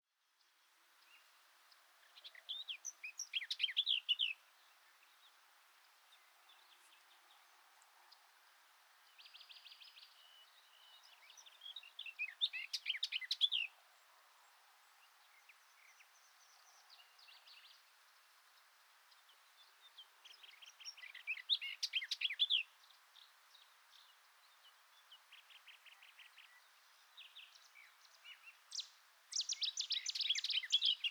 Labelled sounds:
Hume's Whitethroat (Sylvia althaea)
- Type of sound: song
- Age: adult
- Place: Rŭshan, Rushon, Vilojati Muxtori Kūhistoni Badaxşon, Tajikistan
- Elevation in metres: 2000
- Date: 2022-06-19 08:00